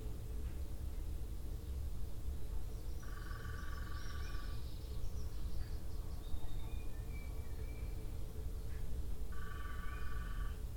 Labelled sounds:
Lesser Spotted Woodpecker (Dryobates minor)
- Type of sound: drumming